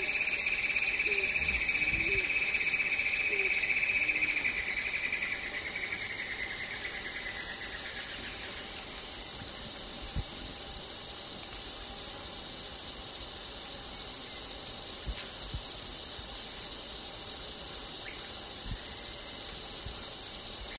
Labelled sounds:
Plain-brown Woodcreeper (Dendrocincla fuliginosa)
- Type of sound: song